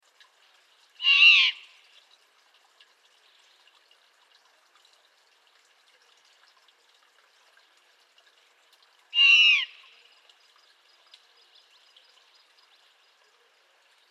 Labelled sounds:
Great Horned Owl (Bubo virginianus)
- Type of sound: begging call
- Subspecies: pallescens
- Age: juvenile
- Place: Portal, Arizona, United States
- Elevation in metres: 1400
- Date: 2020-08-26 05:28
- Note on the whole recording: not seen; calls at dawn by presumed juvenile, continuing begging type calls, which seem to go on for months; interval altered at 3:05